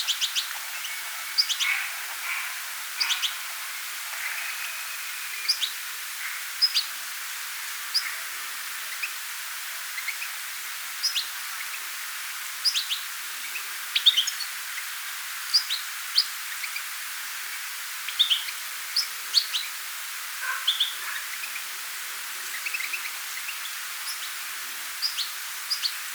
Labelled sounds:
European Goldfinch (Carduelis carduelis)
- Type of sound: call